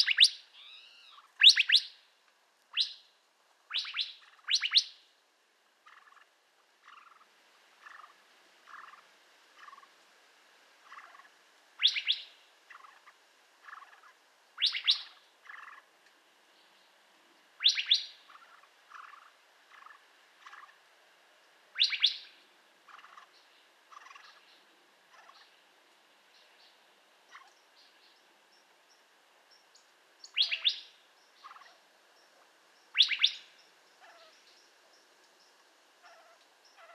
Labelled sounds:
Curve-billed Thrasher (Toxostoma curvirostre)
- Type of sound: dawn calling